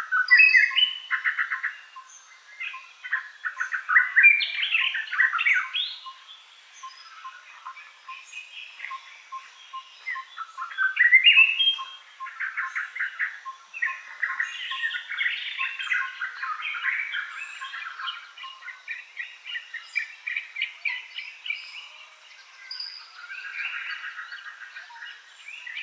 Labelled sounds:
Little Greenbul (Eurillas virens)
- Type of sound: song